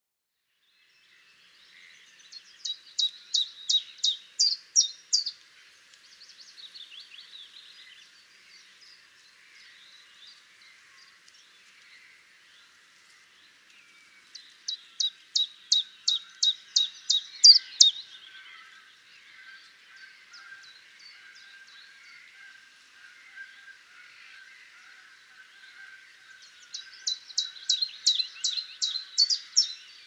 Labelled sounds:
Common Chiffchaff (Phylloscopus collybita)
- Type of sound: song
- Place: Braakman, Zeeland, Netherlands
- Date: 2011-04-09